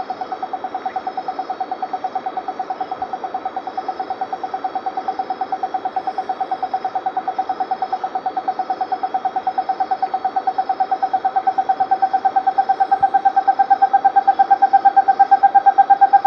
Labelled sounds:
Black-capped Screech Owl (Megascops atricapilla)